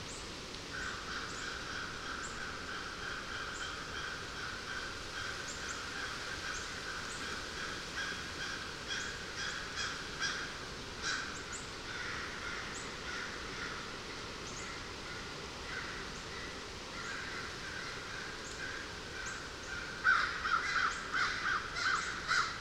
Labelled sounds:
American Crow (Corvus brachyrhynchos)
- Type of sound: call